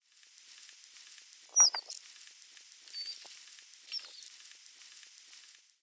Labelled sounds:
Horned Lark (Eremophila alpestris)
- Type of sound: call
- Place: Bosco Chiesanuova, Provincia di Verona, Veneto, Italy
- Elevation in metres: 1600
- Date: 2022-12-03 10:30